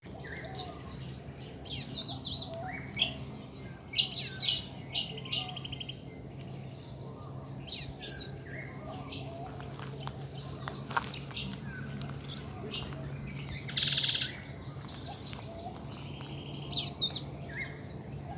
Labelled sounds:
Red-headed Myzomela (Myzomela erythrocephala)
- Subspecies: erythrocephala
- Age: adult
- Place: Charles Darwin University, Darwin Municipality, Northern Territory, Australia
- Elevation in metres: 10
- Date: 2021-05-03 07:05
- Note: vocalisations made while foraging